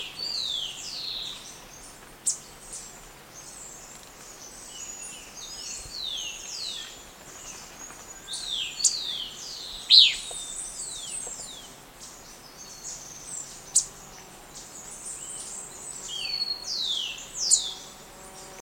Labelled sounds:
Blackburnian Warbler (Setophaga fusca)
- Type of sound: call
- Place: Reserva Rio Blanco, Aguas de Manizales, Manizales, Colombia
- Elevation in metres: 2500
- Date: 2016-02-03 09:00